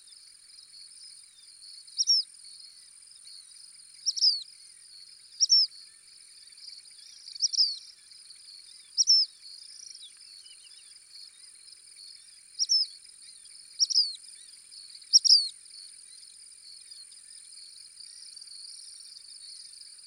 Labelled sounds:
Black Phoebe (Sayornis nigricans)
- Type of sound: call